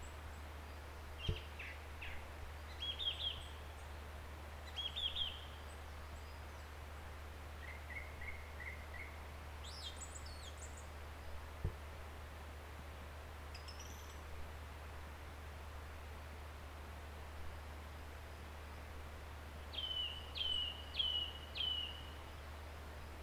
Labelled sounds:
Song Thrush (Turdus philomelos)
- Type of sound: subsong